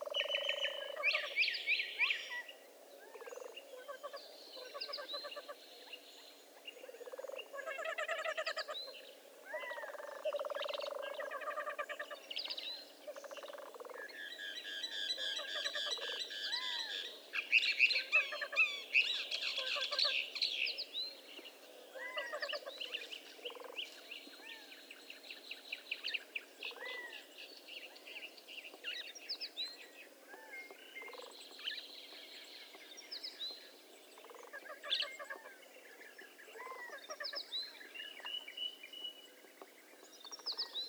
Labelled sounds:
Lesser Nighthawk (Chordeiles acutipennis)